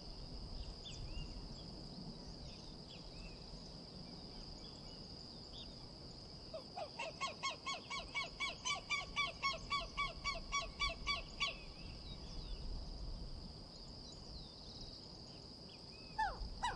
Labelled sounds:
Southern Lapwing (Vanellus chilensis)